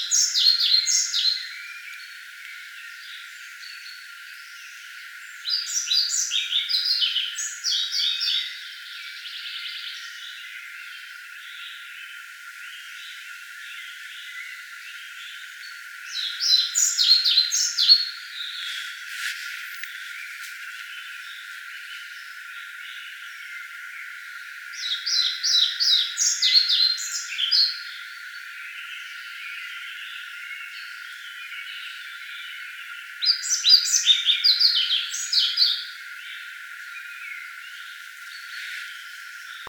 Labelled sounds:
European Pied Flycatcher (Ficedula hypoleuca)
- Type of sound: song